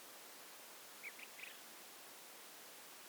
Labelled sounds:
Japanese Quail (Coturnix japonica)
- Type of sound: nocturnal flight call
- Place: Togoot Nuur, Dornod, Mongolia
- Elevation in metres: 850
- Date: 2019-09-13 23:00